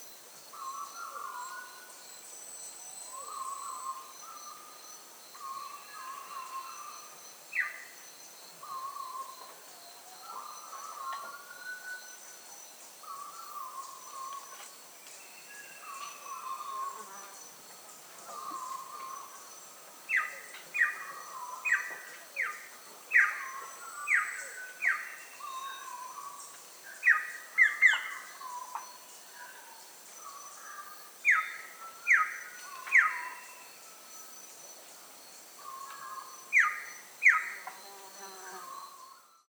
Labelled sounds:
Scarlet-rumped Cacique (Cacicus microrhynchus)